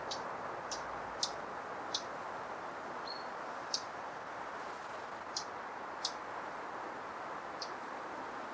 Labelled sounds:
Dusky Warbler (Phylloscopus fuscatus)
- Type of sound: call
- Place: Utrecht, Utrecht, Utrecht, Netherlands
- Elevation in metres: 0
- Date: 2022-10-26 14:05